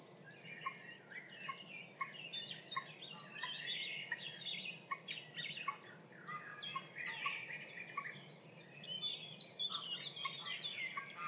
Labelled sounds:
Common Moorhen (Gallinula chloropus)
- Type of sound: song
- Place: Oder-Spree (near Storkow (Mark)), Brandenburg, Germany
- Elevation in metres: 40
- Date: 2021-05-06 04:43